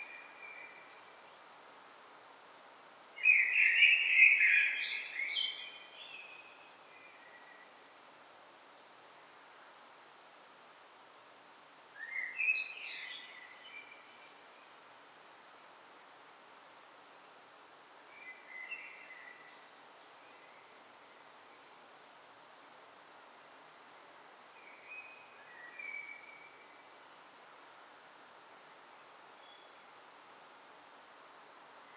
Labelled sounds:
Common Blackbird (Turdus merula)
- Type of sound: song